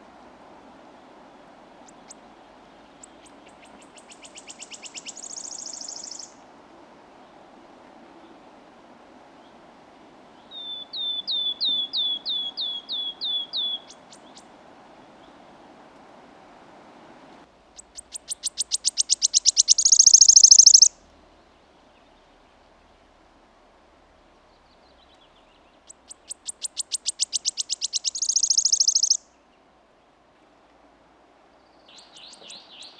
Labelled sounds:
Wood Warbler (Phylloscopus sibilatrix)